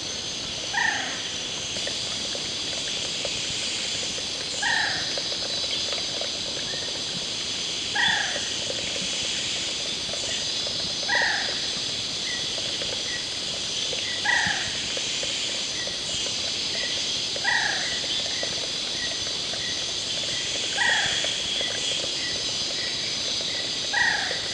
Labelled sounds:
Malayan Banded Pitta (Hydrornis irena)
- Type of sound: alarm call